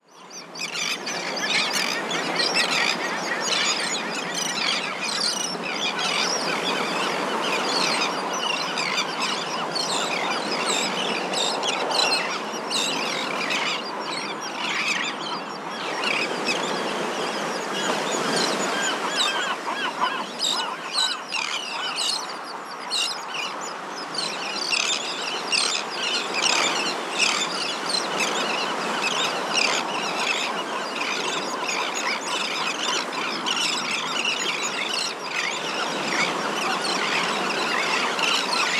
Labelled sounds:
Elegant Tern (Thalasseus elegans)
- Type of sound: call
- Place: Cayucos, San Luis Obispo County, California, United States
- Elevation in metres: 10
- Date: 2017-08-15 18:25